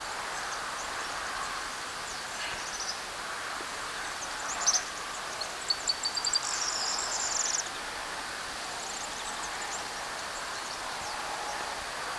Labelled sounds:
Corn Bunting (Emberiza calandra)
- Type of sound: song
- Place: Conceição de Tavira, Tavira, Faro, Portugal
- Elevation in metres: 90
- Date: 2019-03-07 11:11
- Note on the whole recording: Zoom H1n - BOYA BY-MM1 microphone